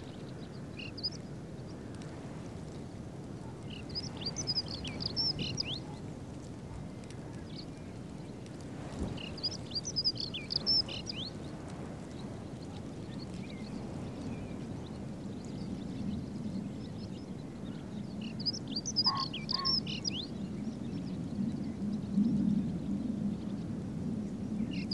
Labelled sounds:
Dunnock (Prunella modularis)